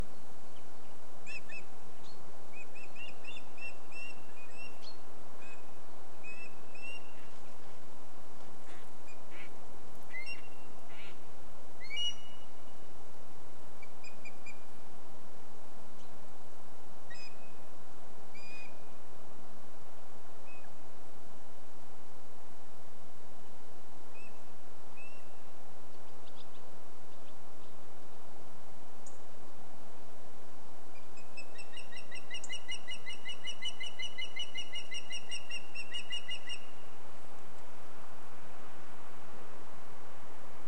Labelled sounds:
Western Osprey (Pandion haliaetus)
- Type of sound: call
- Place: Great Britain (near Bellanoch), Argyll and Bute Council, Scotland, United Kingdom
- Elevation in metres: 50
- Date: 2021-08-17 17:30